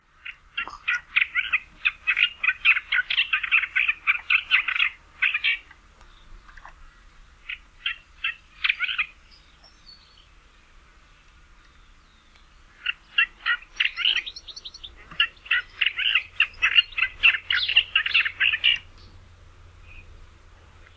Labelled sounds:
Olive-tree Warbler (Hippolais olivetorum)
- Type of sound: song
- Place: Evkafçiftliği, Silifke, Mersin Province, Turkey
- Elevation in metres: 260
- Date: 2007-05-22 07:00